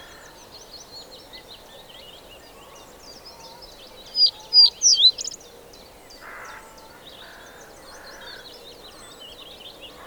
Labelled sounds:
Common Reed Bunting (Emberiza schoeniclus)
- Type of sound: song